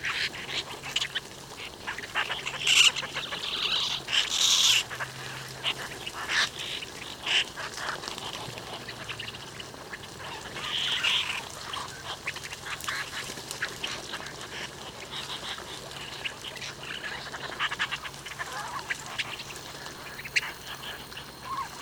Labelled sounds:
Yellow-headed Blackbird (Xanthocephalus xanthocephalus)
- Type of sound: call